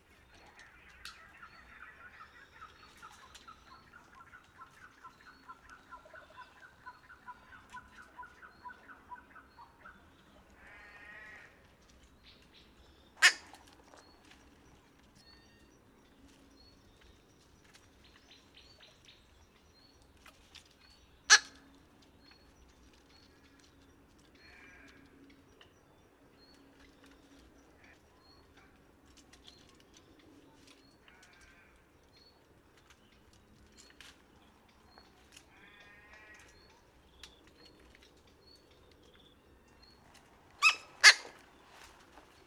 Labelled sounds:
Black-billed Wood Hoopoe (Phoeniculus somaliensis)
- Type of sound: call